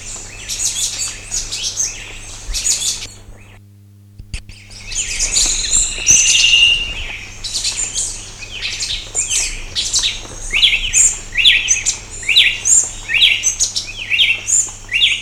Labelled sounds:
Ochre-breasted Tanager (Chlorothraupis stolzmanni)
- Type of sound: song